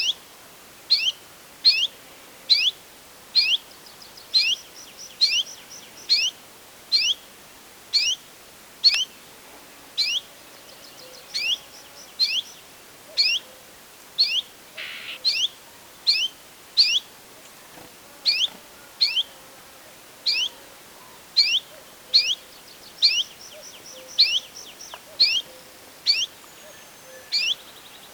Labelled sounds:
Common Chiffchaff (Phylloscopus collybita)
- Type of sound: alarm call